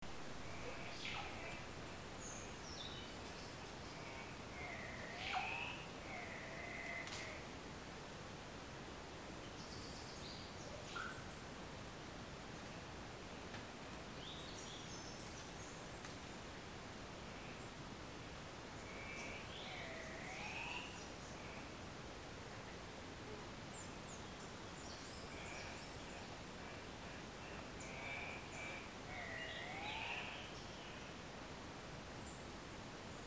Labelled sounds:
Andean Cock-of-the-rock (Rupicola peruvianus)
- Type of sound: song
- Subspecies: aequatorialis
- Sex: male
- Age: adult
- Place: Cosanga, Quijos, Napo, Ecuador
- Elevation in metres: 2100
- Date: 2023-12-21 12:33
- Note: varios machos vocalizando en el dosel